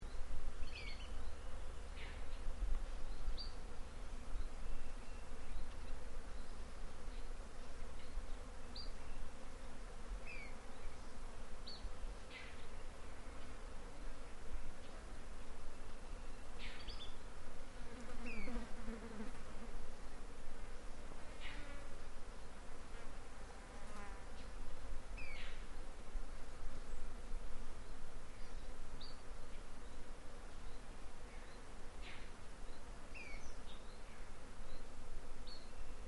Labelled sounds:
Tumbes Tyrant (Tumbezia salvini)
- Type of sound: call
- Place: Chaparri Lodge, Lambayeque, Peru
- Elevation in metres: 440
- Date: 2011-05-09 09:12